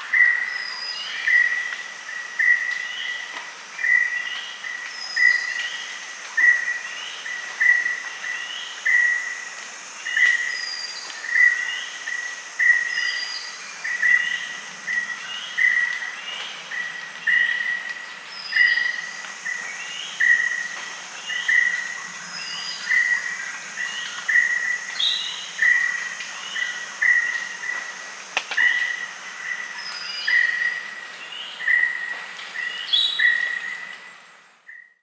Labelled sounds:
Blue-eared Barbet (Psilopogon duvaucelii)
- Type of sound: call